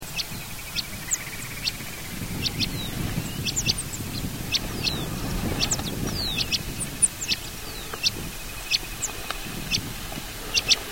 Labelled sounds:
Puna Pipit (Anthus brevirostris)
- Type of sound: flight call
- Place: Abra del Cóndor, Serranía Huacayoj, Tarija, Bolivia
- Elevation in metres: 2650
- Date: 1994-11-03 5:25
- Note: On the flat ridge crest